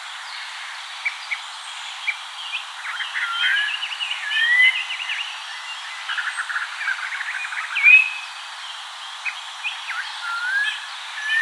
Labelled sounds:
Tanzanian Illadopsis (Illadopsis distans)